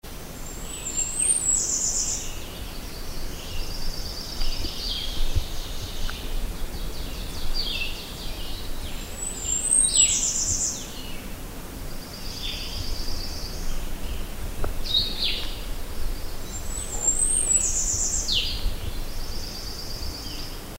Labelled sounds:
Blackburnian Warbler (Setophaga fusca)
- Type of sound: song
- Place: Cherohala Skyway, West Rattlesnake Trail, Cherokee National Forest, Tennessee, United States
- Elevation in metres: 1200
- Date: 2011-05-29